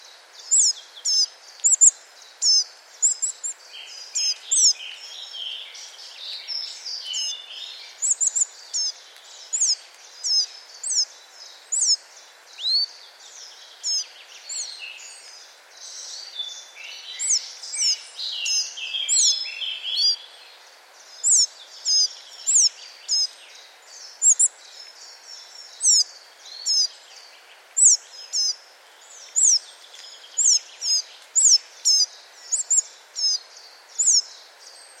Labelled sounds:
Coal Tit (Periparus ater)
- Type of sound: call
- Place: Miesbach (near Bayrischzell), Oberbayern, Bayern, Germany
- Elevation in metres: 1100
- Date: 2019-05-31 07:00